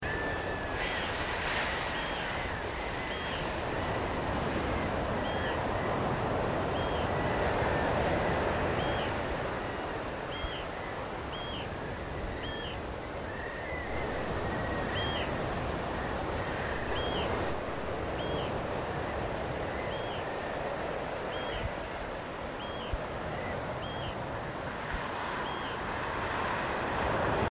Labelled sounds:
Tschudi's Nightjar (Systellura decussata)
- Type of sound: song
- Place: Camarones, Arica, Región de Tarapacá, Chile
- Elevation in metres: 360
- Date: 2015-09-27 21:00